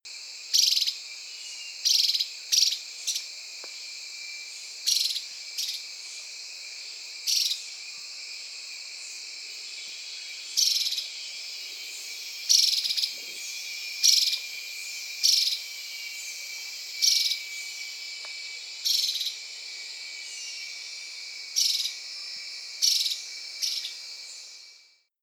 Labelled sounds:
Slate-colored Antbird (Myrmelastes schistaceus)
- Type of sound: call
- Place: Reserva Natural Palmarí, Rio Javarí, AM, Brazil
- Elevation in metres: 80
- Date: 2018-08-25 09:30